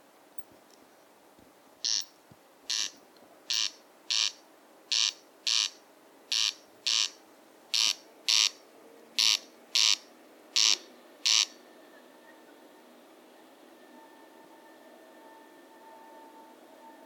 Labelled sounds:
Corn Crake (Crex crex)
- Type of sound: song
- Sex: male
- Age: adult
- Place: Gmina Podegrodzie (near Stary Sącz), nowosądecki, Małopolskie, Poland
- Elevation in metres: 300
- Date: 2022-05-10 17:00